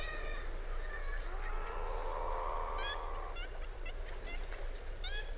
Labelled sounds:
Common Murre (Uria aalge)
- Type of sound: call
- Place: Wicklow, County Wicklow, Ireland
- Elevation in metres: 0
- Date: 2022-05-02 5:30